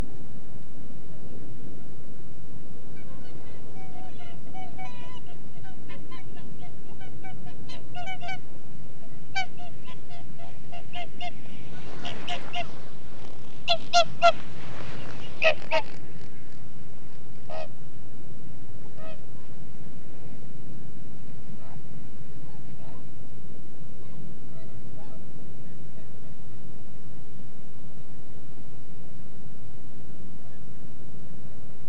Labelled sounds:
Whooper Swan (Cygnus cygnus)
- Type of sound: nocturnal flight call
- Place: Carne, Wexford, County Wexford, Ireland
- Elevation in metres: 0
- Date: 2022-11-03 02:30